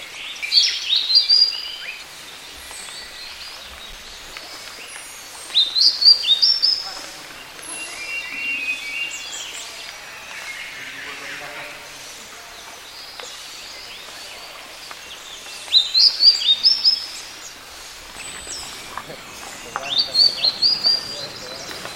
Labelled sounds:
Citrine Canary-flycatcher (Culicicapa helianthea)
- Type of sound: song
- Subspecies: helianthea
- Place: Lore Lindu National Park, Sulawesi, Indonesia
- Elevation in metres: 1900
- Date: 2014-09-09 08:00